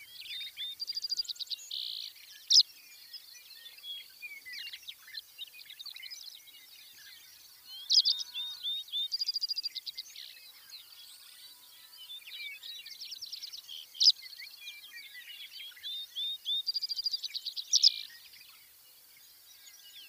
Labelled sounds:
Horned Lark (Eremophila alpestris)